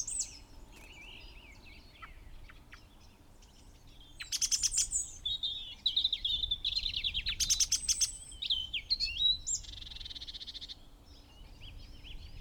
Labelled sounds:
European Robin (Erithacus rubecula)
- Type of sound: song